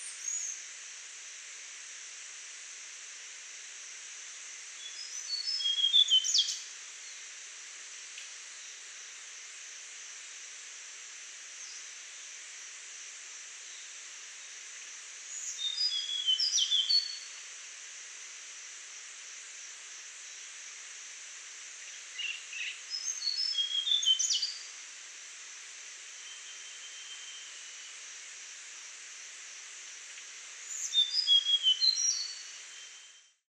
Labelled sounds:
Pale-chinned Blue Flycatcher (Cyornis poliogenys)
- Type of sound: song